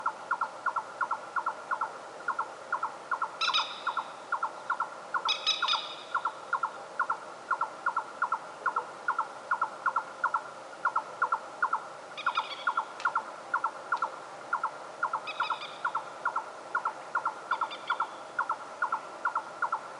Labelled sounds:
Common Moorhen (Gallinula chloropus)
- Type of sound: nocturnal flight call
- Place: Premià de Mar, Spain
- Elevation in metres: 0
- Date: 2022-05-03 01:30